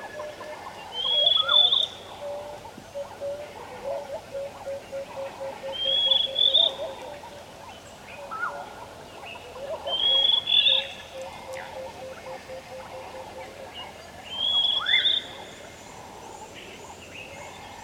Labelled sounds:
Grey Tit-Flycatcher (Myioparus plumbeus)
- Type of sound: call